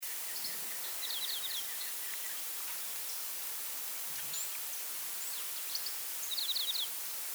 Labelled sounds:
Many-colored Chaco Finch (Saltatricula multicolor)
- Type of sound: song
- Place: Agua Blanca, Santa Cruz, Bolivia
- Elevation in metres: 500
- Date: 2001-09-25 10:00
- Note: Natural vocalizations from an unseen bird in dense chaco woodland. Overcast and remarkably cool weather. Recording edited to remove competing foreground sounds